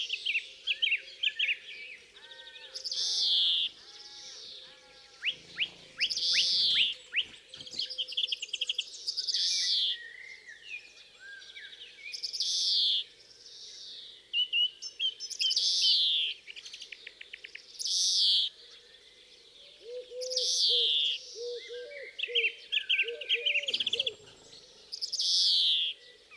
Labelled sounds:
European Greenfinch (Chloris chloris)